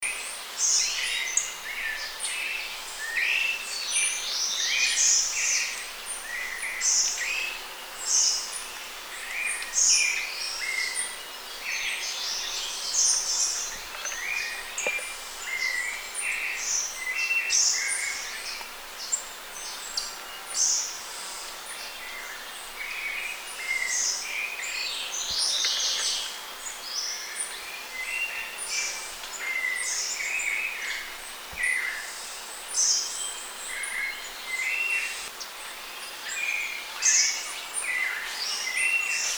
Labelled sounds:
Aztec Thrush (Ridgwayia pinicola)
- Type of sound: call
- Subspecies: pinicola
- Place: NE slope Volcan de Fuego, Jalisco, Mexico
- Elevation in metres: 1900
- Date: 2015-04-06 09:45